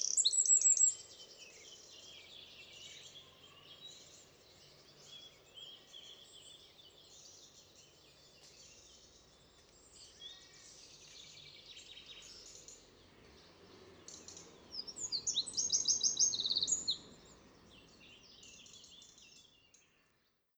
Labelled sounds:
Eurasian Wren (Troglodytes troglodytes)
- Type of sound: song